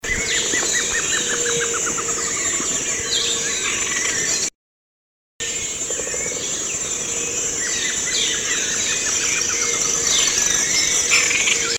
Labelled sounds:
Plain Antvireo (Dysithamnus mentalis)
- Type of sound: song
- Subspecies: aequatorialis
- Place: Manabí: Río Ayampe, Ecuador
- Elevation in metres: 100
- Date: 1992-03-04